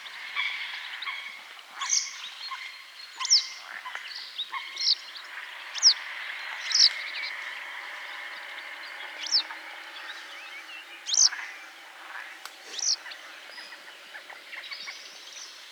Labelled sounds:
Western Yellow Wagtail (Motacilla flava)
- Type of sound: call, flight call
- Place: Rogliano, Haute-Corse, Corse, France
- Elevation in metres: 0
- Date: 2019-04-12 07:00
- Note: A bird switching between two types of calls